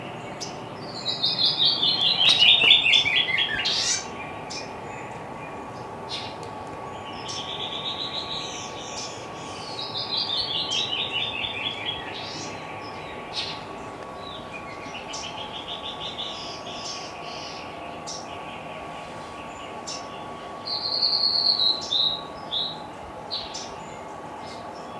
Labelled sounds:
Canyon Wren (Catherpes mexicanus)
- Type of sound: call, song
- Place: East Loma Alta Drive, Altadena, Los Angeles County, California, United States
- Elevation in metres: 460
- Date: 2019-03-10 11:15
- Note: Recorded while the bird was in a car port with two parked cars. The sounds echoed off the concrete floor, the cars, and the walls of the building. The distance varied from as little as 4 meters to about 8 meter as the bird moved. Equipment: Sound Devices MixPre 3 and a Sennheiser ME67. Edits: trimmed and normalized to -3 dB. Machinery noise is also audible